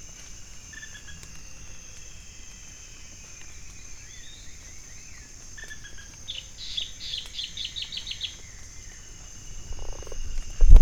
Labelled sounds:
Striated Antbird (Drymophila devillei)
- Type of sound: song